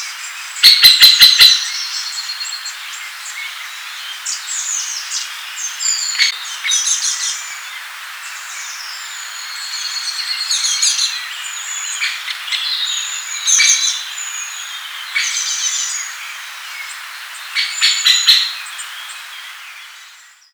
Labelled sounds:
Middle Spotted Woodpecker (Dendrocoptes medius)
- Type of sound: call